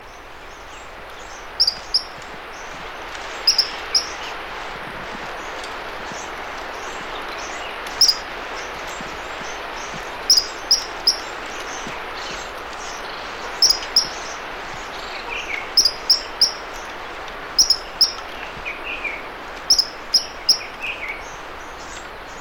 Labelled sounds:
Maracaibo Tody-Flycatcher (Todirostrum viridanum)
- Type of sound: call
- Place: Foothills of Serrania de San Luis, Falcon 50 -, Venezuela
- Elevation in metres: 200
- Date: 1997-07-06 16:00